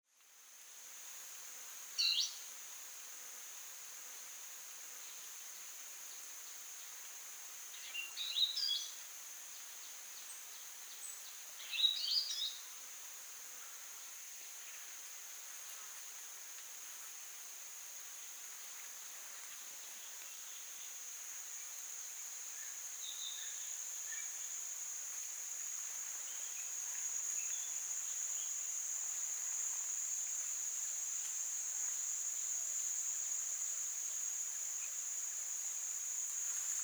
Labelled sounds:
African Shrike-flycatcher (Megabyas flammulatus)
- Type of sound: call
- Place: Sempaya, Semuliki National Park, Bundibugyo, Western Region, Uganda
- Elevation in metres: 700
- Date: 2015-03-08 11:32
- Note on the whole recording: One or two individuals vocalizing (see XC285478). Habitat: secondary evergreen forest